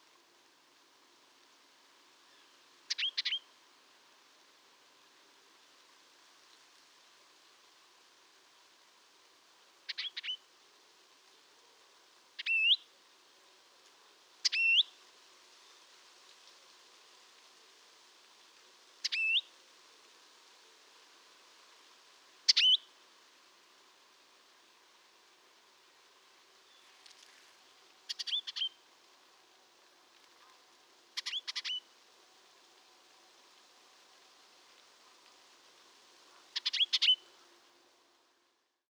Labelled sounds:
Icterine Warbler (Hippolais icterina)
- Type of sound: call